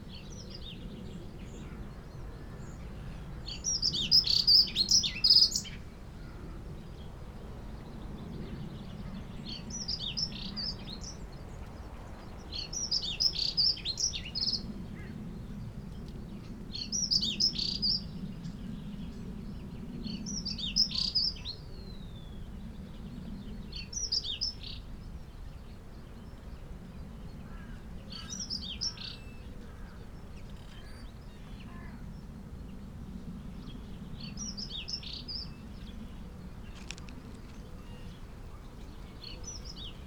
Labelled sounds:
Dunnock (Prunella modularis)
- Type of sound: song
- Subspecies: modularis
- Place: Ryedale District (near Helperthorpe), North Yorkshire, England, United Kingdom
- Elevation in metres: 80
- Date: 2019-03-09 06:24